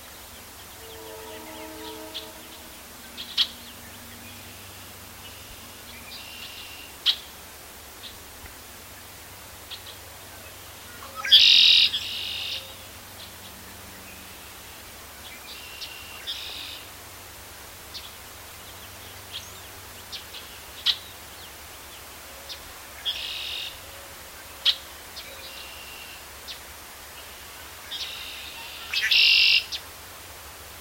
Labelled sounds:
Red-winged Blackbird (Agelaius phoeniceus)